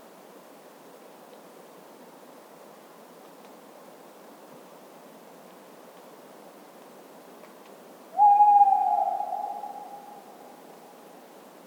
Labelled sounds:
Tawny Owl (Strix aluco)
- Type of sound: song